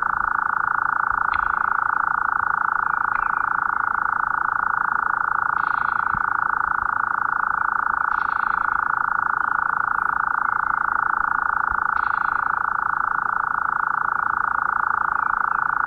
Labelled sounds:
Rufous-cheeked Nightjar (Caprimulgus rufigena)
- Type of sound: song